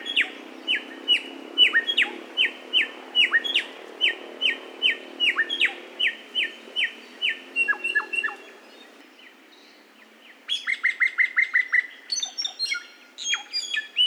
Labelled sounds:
Bare-throated Whistler (Pachycephala nudigula)
- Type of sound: song